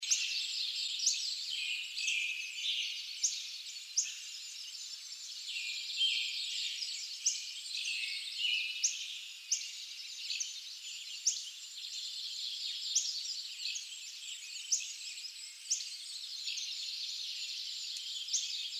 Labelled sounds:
Hammond's Flycatcher (Empidonax hammondii)
- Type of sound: dawn song
- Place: Crane Flat, Yosemite National Park, Mariposa, California, United States
- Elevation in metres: 1800
- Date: 1995-07-05